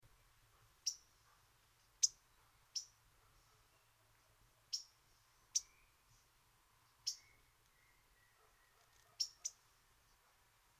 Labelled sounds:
Rose-bellied Bunting (Passerina rositae)
- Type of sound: call
- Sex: female
- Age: adult
- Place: Canal Principal, Juchitán de Zaragoza, Oaxaca, Mexico
- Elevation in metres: 70
- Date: 2021-12-18 08:00